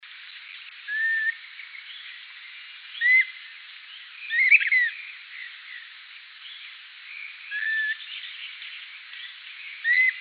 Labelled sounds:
Swainson's Flycatcher (Myiarchus swainsoni)
- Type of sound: song
- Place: Nueva Gambach, Itapua, Paraguay
- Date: 2001-10-03